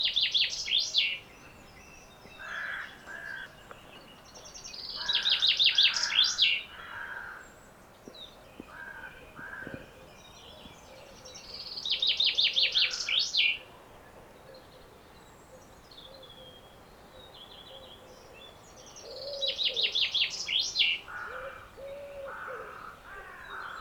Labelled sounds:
Common Chaffinch (Fringilla coelebs)
- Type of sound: song
- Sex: male
- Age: adult
- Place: Arrondissement de Sarlat-la-Canéda (near Marcillac-Saint-Quentin), Dordogne, Nouvelle-Aquitaine, France
- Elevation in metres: 220
- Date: 2023-05-19 07:00